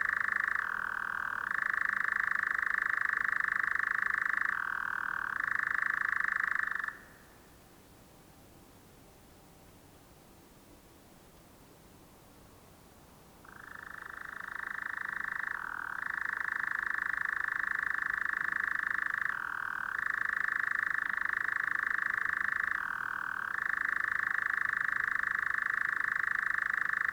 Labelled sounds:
European Nightjar (Caprimulgus europaeus)